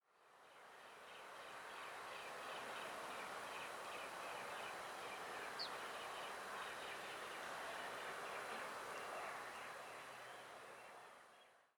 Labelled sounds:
Ortolan Bunting (Emberiza hortulana)
- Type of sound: nocturnal flight call
- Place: Bodegraven, Bodegraven-Reeuwijk, Zuid-Holland, Netherlands
- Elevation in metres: 0
- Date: 2023-08-17 02:16
- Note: Recorded during nocturnal migration session from my backyard